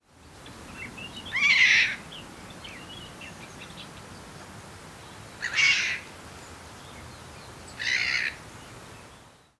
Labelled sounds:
Black-headed Gull (Chroicocephalus ridibundus)
- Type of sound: flight call
- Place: Luz de Tavira, Tavira, Faro, Portugal
- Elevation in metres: 0
- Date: 2020-01-16 14:31